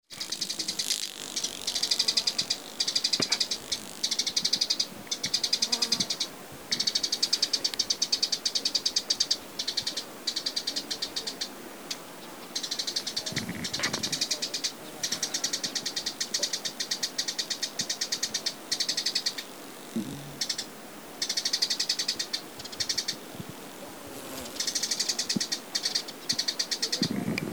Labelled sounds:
Beautiful Sunbird (Cinnyris pulchellus)
- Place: Maasai Steppe, Tanzania
- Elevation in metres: 780
- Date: 2010-11-18 10:00